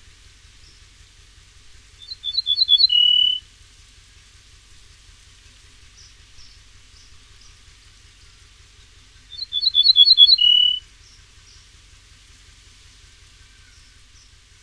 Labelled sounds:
Ortolan Bunting (Emberiza hortulana)
- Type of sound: song